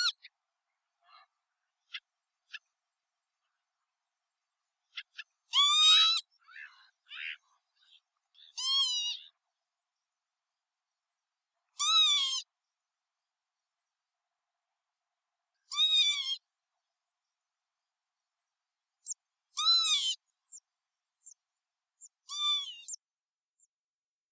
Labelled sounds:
Northern Lapwing (Vanellus vanellus)